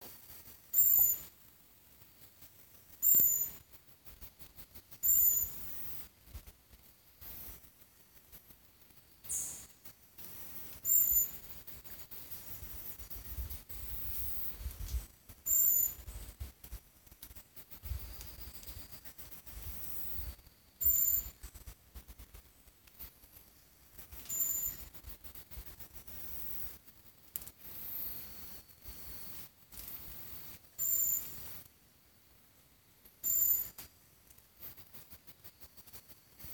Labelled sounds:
Sulawesi Dwarf Kingfisher (Ceyx fallax)
- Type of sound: call
- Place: Tangkoko NP, Indonesia
- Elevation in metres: 50
- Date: 2017-07-30 10:26